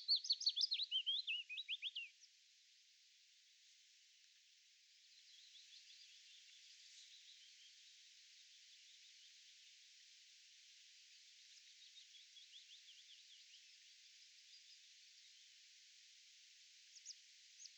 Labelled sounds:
Willow Warbler (Phylloscopus trochilus)
- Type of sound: song